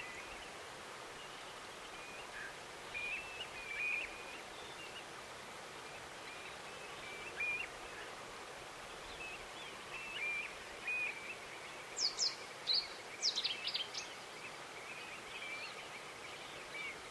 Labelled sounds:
Common Ringed Plover (Charadrius hiaticula)